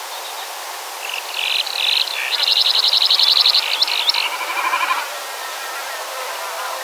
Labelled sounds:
Broad-billed Sandpiper (Calidris falcinellus)
- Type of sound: song
- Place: Kautokeino kommune, Finnmark, Norway
- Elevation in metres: 320
- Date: 2021-07-03 04:30